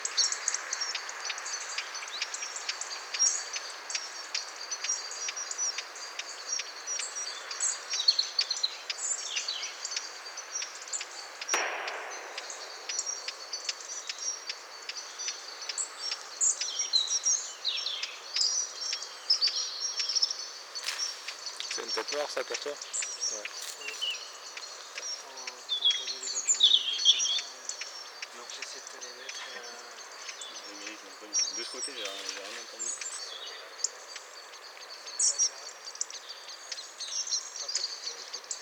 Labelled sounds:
Eurasian Blackcap (Sylvia atricapilla)
- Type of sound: call
- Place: Lège-Cap-Ferret, Gironde, Nouvelle-Aquitaine, France
- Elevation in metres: 10
- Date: 2019-10-21 09:00